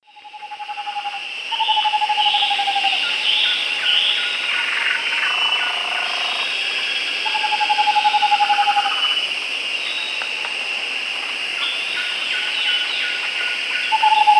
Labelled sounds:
Chestnut-winged Babbler (Cyanoderma erythropterum)
- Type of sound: call, song
- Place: Trail to Krung Ching Waterfall, Khao Luang National Park, Thailand
- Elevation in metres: 300
- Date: 2014-05-20 08:00